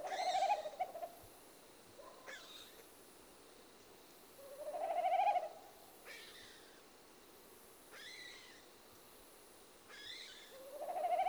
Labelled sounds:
Tawny Owl (Strix aluco)